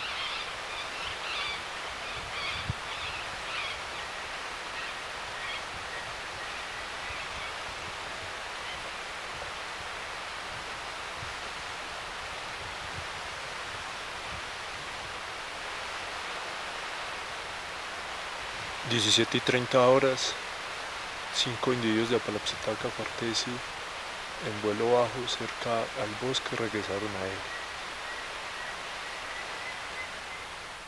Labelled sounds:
Fuertes's Parrot (Hapalopsittaca fuertesi)
- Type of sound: flight call